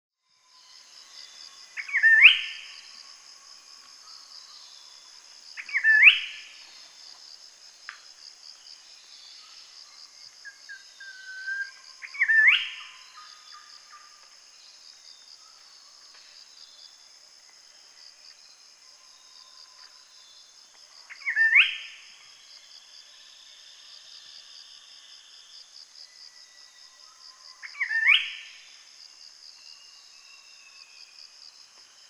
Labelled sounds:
Dark-throated Oriole (Oriolus xanthonotus)
- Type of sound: call
- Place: Deremakot forest reserve, Sabah, Borneo, Malaysia
- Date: 2017-02-09 10:00